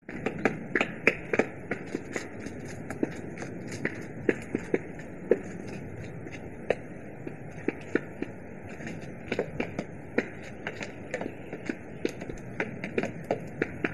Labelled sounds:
Eurasian Three-toed Woodpecker (Picoides tridactylus)
- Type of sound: pair pecking on dead tree
- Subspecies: alpinus
- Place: Habkern BE 1500, Switzerland
- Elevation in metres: 1
- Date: 2013-04-15 10:00